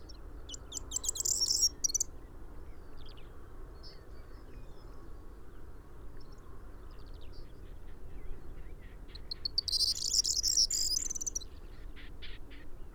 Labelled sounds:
Corn Bunting (Emberiza calandra)
- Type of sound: song